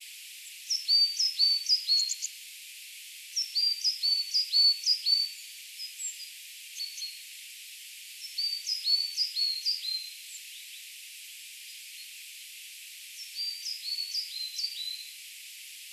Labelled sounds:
Coal Tit (Periparus ater)
- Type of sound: song
- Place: Siebentischwald, Augsburg, Bavarian Swabia, Bavaria, Germany
- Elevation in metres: 500
- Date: 2015-02-20 08:00